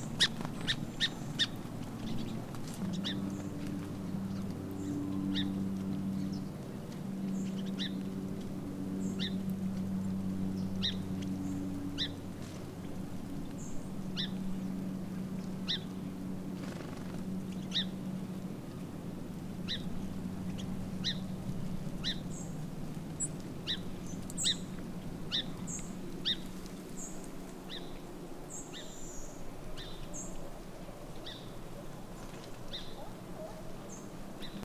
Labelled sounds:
Song Sparrow (Melospiza melodia)
- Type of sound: call